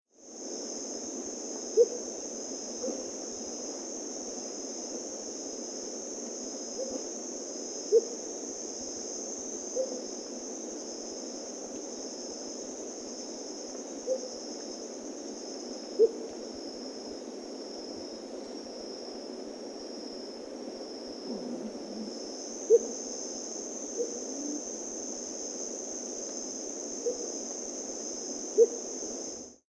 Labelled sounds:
Rufous Motmot (Baryphthengus martii)
- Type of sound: song
- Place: PN Tatamá, Montezuma trail near Pueblo Rico, Risaralda, Colombia
- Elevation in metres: 1600
- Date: 2009-12-31 09:40